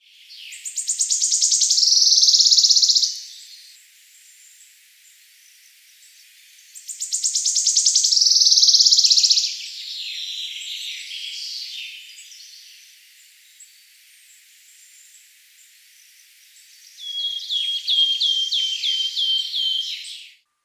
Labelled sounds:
Wood Warbler (Phylloscopus sibilatrix)
- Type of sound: song
- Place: Steinthaleben, Kyffhaeuser, Thueringen, Germany
- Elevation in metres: 240
- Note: in mixed dedicuous forest with old beeches